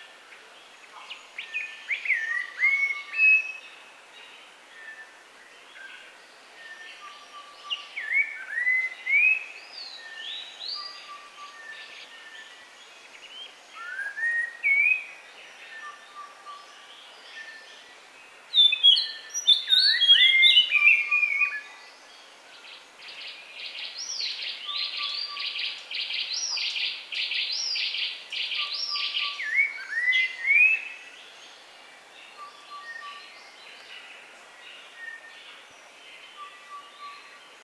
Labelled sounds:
Tanzanian Illadopsis (Illadopsis distans)
- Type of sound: song